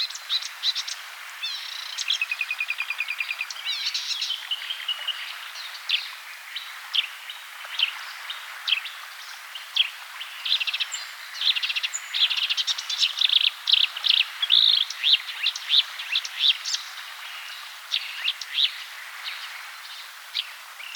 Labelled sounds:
Marsh Warbler (Acrocephalus palustris)
- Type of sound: song